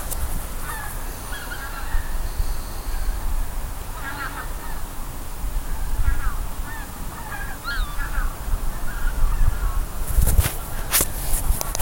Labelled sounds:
Pink-footed Goose (Anser brachyrhynchus)
- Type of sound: flight call
- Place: Ringsted, Ringsted Municipality, Region Zealand, Denmark
- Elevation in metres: 30
- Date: 2024-01-28 07:56